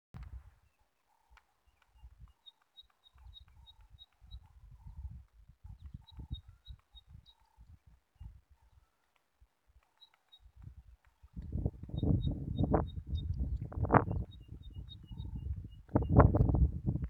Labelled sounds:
Desert Cisticola (Cisticola aridulus)
- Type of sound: call
- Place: oljoro arusha, Tanzania
- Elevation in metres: 1000
- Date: 2017-06-08 10:09